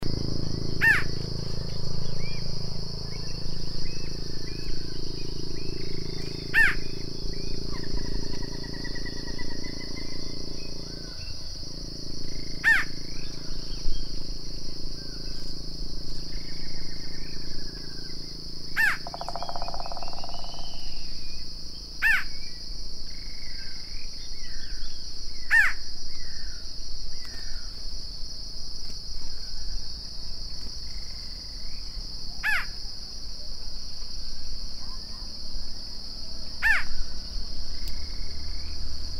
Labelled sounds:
Chestnut-backed Antshrike (Thamnophilus palliatus)
- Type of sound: call
- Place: Reserva Ecológica de Guapi Açu (REGUA), RJ, Brazil
- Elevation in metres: 30
- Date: 2014-10-14 06:40
- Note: Contact calls from bird in large shrub adjacent to volunteer grounds